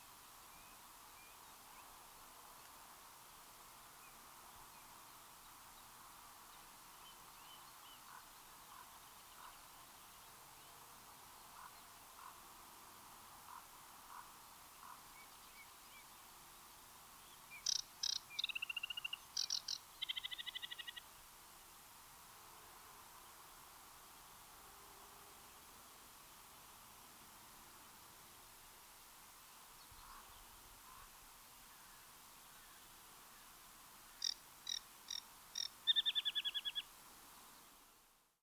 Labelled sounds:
Aquatic Warbler (Acrocephalus paludicola)
- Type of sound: song